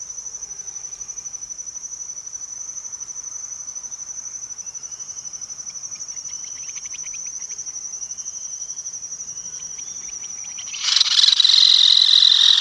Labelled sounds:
Rufous-sided Crake (Laterallus melanophaius)
- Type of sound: song